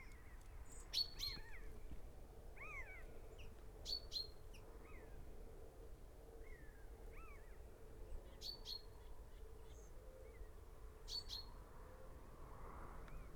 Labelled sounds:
Common Buzzard (Buteo buteo)
- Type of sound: call, flight call
- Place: Ryedale District (near West Lutton), North Yorkshire, England, United Kingdom
- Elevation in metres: 100
- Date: 2019-01-05 08:33
- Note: Buzzard call ... not filtered ... parabolic ... background noise ... pair at distance ... really distant